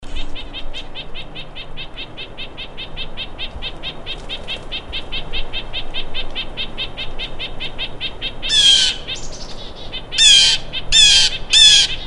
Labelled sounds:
Red-breasted Nuthatch (Sitta canadensis)
- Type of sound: call
- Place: MacCready Reserve, Jackson, MI, United States
- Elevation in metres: 300
- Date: 2012-01-29 11:43
- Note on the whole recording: Individual in mixed species flock responding to playback